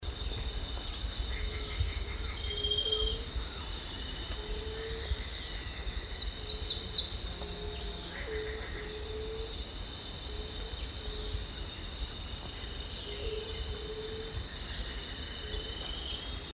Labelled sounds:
Slate-throated Whitestart (Myioborus miniatus)
- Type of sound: song
- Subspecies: sanctaemartae
- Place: Magdalena: San Lorenzo ridge, Sierra Nevada de Santa Marta, Colombia
- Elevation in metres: 1950
- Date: 2007-02-11 06:21